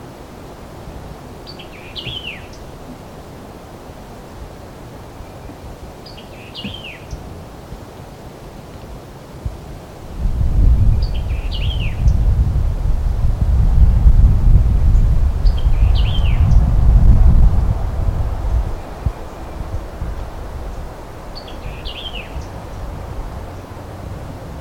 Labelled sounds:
White-eyed Vireo (Vireo griseus)
- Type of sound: song